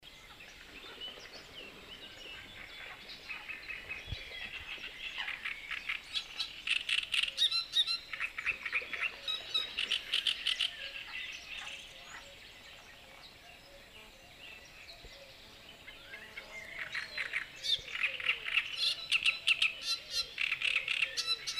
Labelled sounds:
Great Reed Warbler (Acrocephalus arundinaceus)
- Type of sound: song
- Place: Ždala, Općina Gola, Koprivničko-križevačka županija, Croatia
- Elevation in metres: 120
- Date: 2018-05-12 16:00